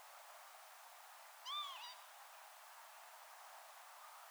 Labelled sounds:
Northern Lapwing (Vanellus vanellus)
- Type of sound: nocturnal flight call
- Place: Osona (near Prats de Lluçanès), Barcelona, Catalunya, Spain
- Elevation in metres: 700
- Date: 2022-10-22 00:30